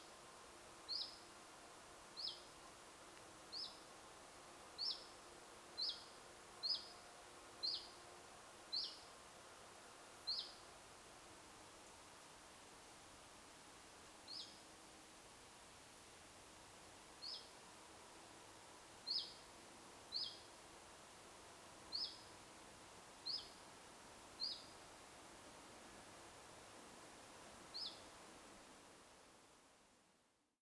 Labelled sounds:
Common Chiffchaff (Phylloscopus collybita)
- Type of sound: call